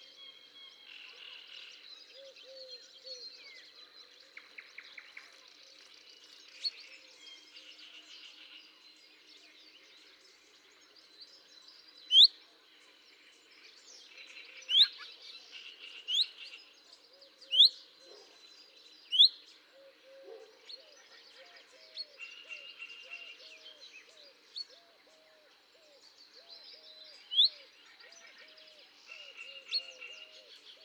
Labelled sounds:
Common Chaffinch (Fringilla coelebs)